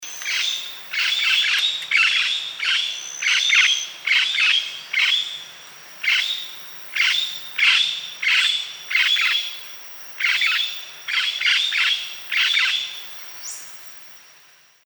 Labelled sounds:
Blue-headed Parrot (Pionus menstruus)
- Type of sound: call
- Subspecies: reichenowi
- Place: Estação Ecológica de Murici, Alagoas, Brazil
- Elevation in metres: 550
- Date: 2004-03-19 07:22
- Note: Humid forest. Two birds perched on top of bare tree